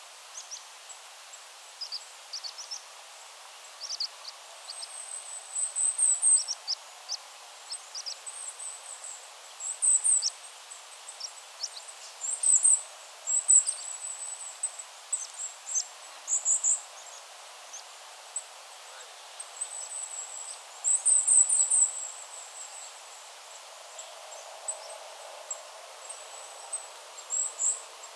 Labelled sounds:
Goldcrest (Regulus regulus)